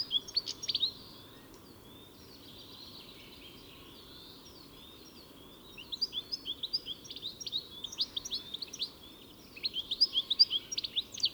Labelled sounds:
European Goldfinch (Carduelis carduelis)
- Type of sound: song